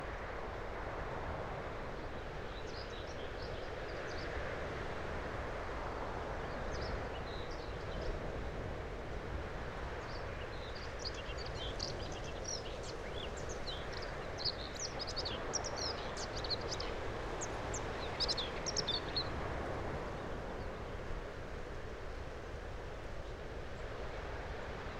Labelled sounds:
Common Whitethroat (Curruca communis)
- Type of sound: mimicry/imitation, song
- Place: Courtown, Wexford, County Wexford, Ireland
- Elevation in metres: 10
- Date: 2022-05-25 08:30